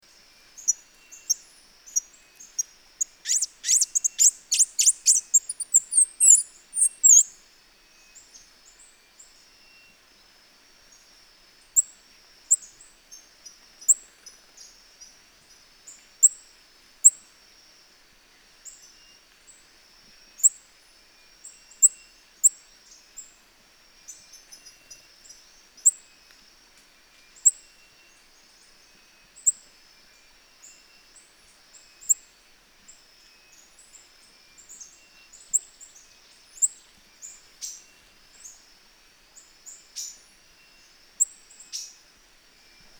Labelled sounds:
Black-chinned Mountain Tanager (Anisognathus notabilis)
- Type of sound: call, song
- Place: RNA Las Tangaras, Choco, Colombia
- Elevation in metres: 1800
- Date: 2011-06-26 08:50